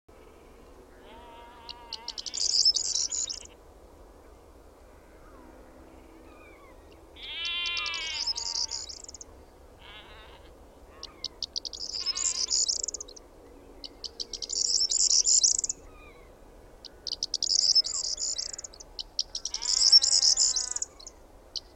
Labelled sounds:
Corn Bunting (Emberiza calandra)
- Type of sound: song
- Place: Sandwich Bay, Kent, United Kingdom
- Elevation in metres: 0
- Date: 2016-04-01 18:00
- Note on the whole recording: Two males singing <5m apart at beginning of recording, songs sometimes overlapping. Roland R-26 and Wildtronics mono parabolic mic